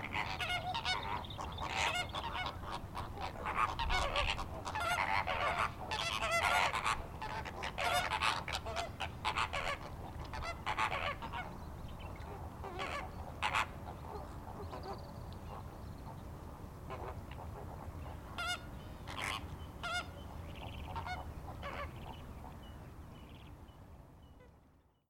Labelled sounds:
Greater Flamingo (Phoenicopterus roseus)
- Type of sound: call